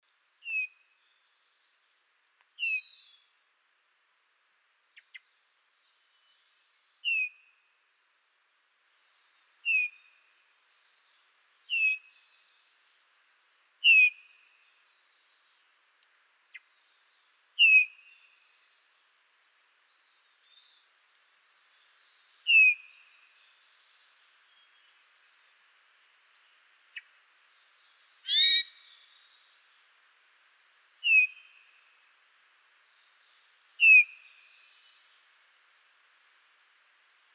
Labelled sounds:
Hermit Thrush (Catharus guttatus)
- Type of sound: call
- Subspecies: auduboni
- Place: Cave Creek Canyon, Middle Fork, Chiricahua Mountains, Cochise County, Arizona, United States
- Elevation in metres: 1600
- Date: 2015-05-18 05:46
- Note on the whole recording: calling from 1-2 m up on several different stumps and saplings; whistle calls, chup and doubled chup calls, and nasal nyaahh; auduboni; in terms of calls, of Individual No 1 recorded today